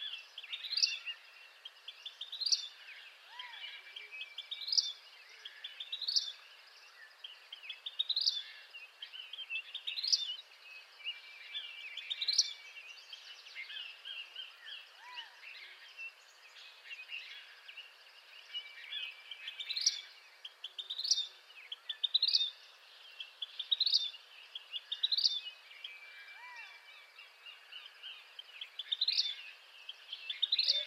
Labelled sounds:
Vermilion Flycatcher (Pyrocephalus obscurus)
- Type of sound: dawn song